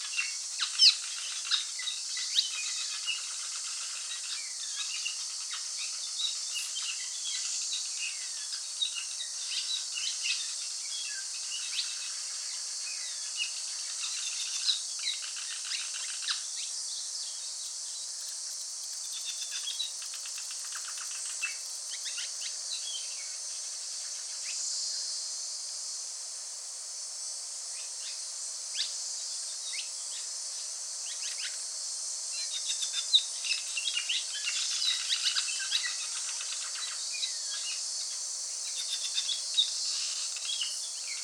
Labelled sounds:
Cave Swallow (Petrochelidon fulva)
- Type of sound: call